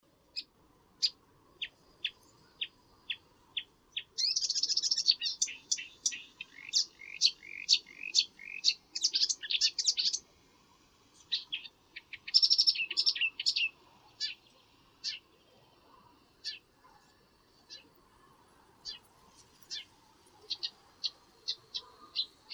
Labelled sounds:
Marsh Warbler (Acrocephalus palustris)
- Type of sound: song
- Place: Uppsala, Uppsala län, Sweden
- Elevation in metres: 20
- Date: 2016-06-07 00:50